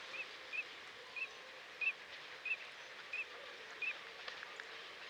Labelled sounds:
Eurasian Teal (Anas crecca)
- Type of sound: flight call
- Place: Saulgé, Vienne, Aquitaine-Limousin-Poitou-Charentes, France
- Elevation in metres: 130
- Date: 2021-01-17 09:00